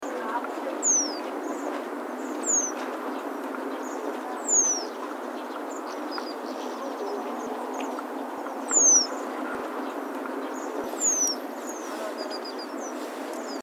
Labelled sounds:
White-crowned Penduline Tit (Remiz coronatus)
- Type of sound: call
- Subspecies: stoliczkae
- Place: Dalanzadgad, Umnugovi, Mongolia
- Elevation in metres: 1500
- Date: 2013-05-10 08:00
- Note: A small flock of birds were found in the park in the town centre - presumably migrants heading north